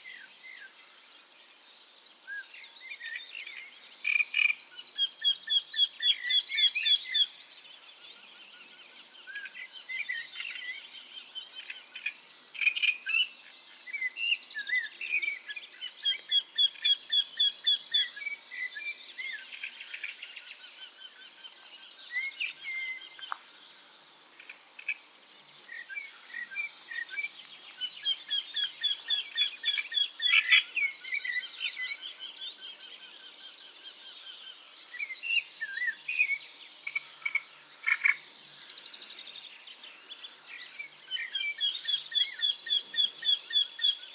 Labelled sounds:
Eurasian Wryneck (Jynx torquilla)
- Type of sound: song